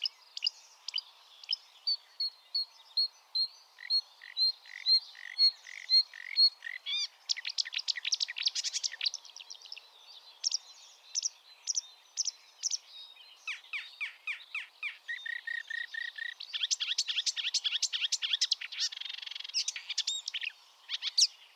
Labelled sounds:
Marsh Warbler (Acrocephalus palustris)
- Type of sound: song